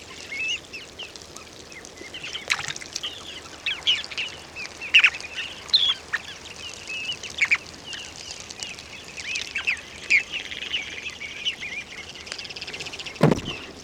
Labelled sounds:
Ruddy Turnstone (Arenaria interpres)